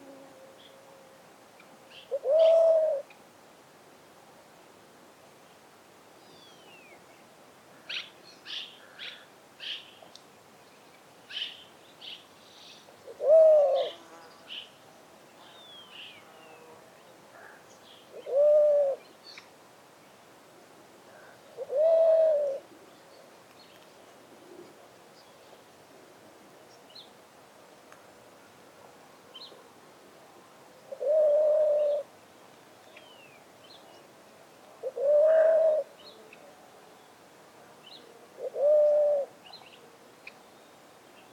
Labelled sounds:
Namaqua Dove (Oena capensis)